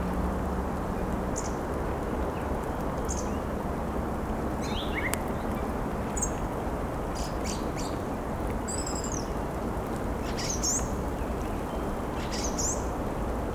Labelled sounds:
Song Thrush (Turdus philomelos)